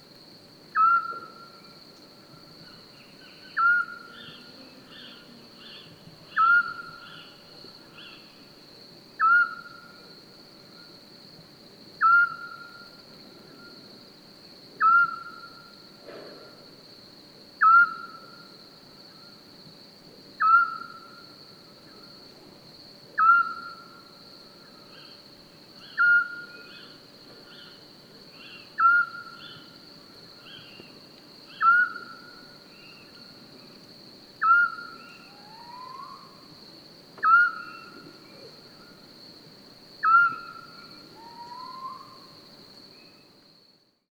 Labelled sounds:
Eurasian Scops Owl (Otus scops)
- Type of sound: song